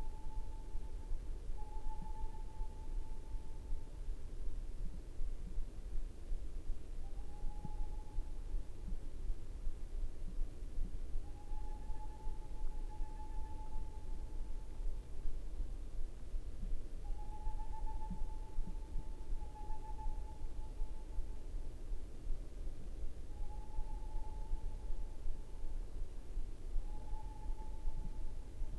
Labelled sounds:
Boreal Owl (Aegolius funereus)
- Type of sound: song